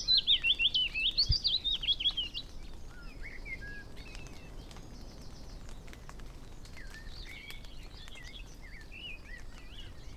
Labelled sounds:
Willow Warbler (Phylloscopus trochilus)
- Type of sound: song